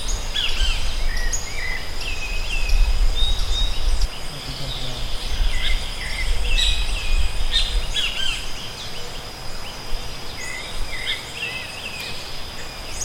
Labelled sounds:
Pale-breasted Thrush (Turdus leucomelas)
- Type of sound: song